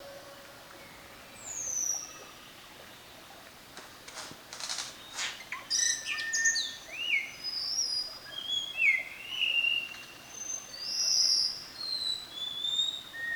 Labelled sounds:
Taiwan Whistling Thrush (Myophonus insularis)
- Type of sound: song
- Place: 嘉義--竹崎光華頂笨仔第一鄰(Chiayi--Zhuqi Guanghua Dingbenzai Neighbor 1st), Taiwan
- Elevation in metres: 950
- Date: 2021-03-28 05:30
- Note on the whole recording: Sony D100 + Rode Videomic NTG Normalized Same recording with XC632875 but with different equipment